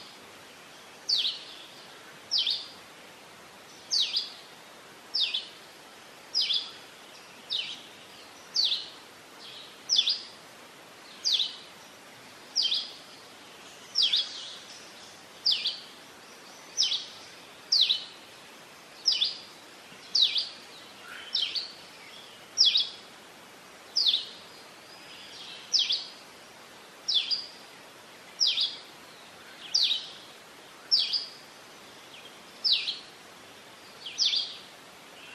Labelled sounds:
Chivi Vireo (Vireo chivi)
- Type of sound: song